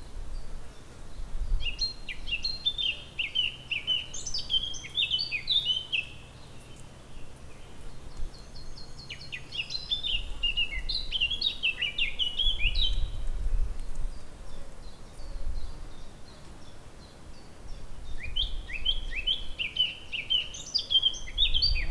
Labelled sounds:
Eurasian Blackcap (Sylvia atricapilla)
- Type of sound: song